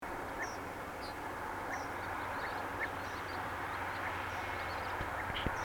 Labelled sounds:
European Bee-eater (Merops apiaster)
- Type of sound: flight call
- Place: Laszki (near Charytany), Jarosław County, Podkarpackie Voivodeship, Poland
- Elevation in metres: 200
- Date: 2012-05-31 18:00